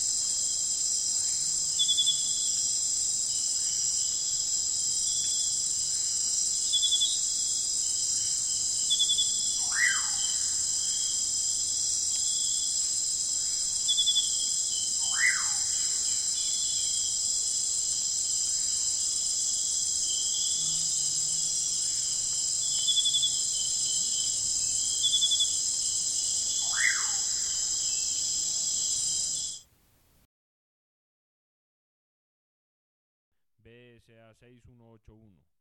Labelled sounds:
Pauraque (Nyctidromus albicollis)